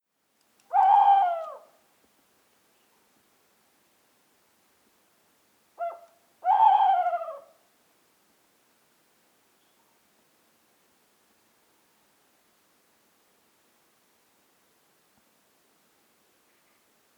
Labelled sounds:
Tawny Owl (Strix aluco)
- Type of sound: song
- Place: Cordes-sur-Ciel, Tarn, Occitanie, France
- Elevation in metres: 260
- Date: 2020-11-18 23:10
- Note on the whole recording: High-pass filtered (150Hz, 6dB). R-05 + ME66